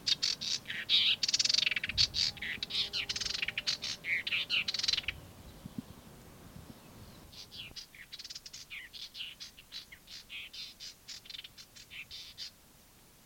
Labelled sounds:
Apolinar's Wren (Cistothorus apolinari)